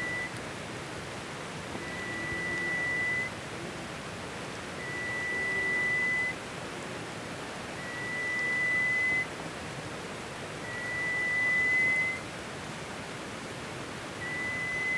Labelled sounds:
Bicolored Antpitta (Grallaria rufocinerea)
- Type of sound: song